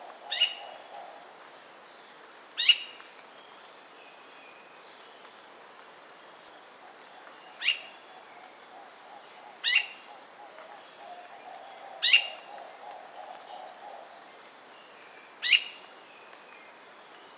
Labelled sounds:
Yellow-streaked Greenbul (Phyllastrephus flavostriatus)
- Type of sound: song
- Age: adult
- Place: Mutare, Manicaland Province, Zimbabwe
- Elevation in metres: 1600
- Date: 2019-12-10 05:30
- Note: Bird heard calling from high up in the canopy of the forest in the early morning in summer